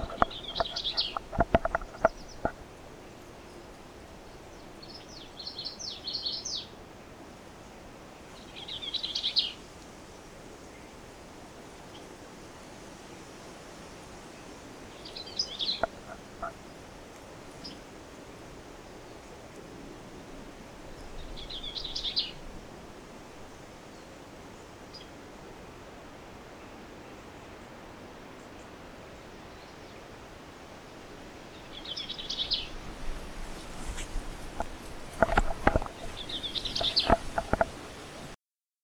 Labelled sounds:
Bell's Vireo (Vireo bellii)
- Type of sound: song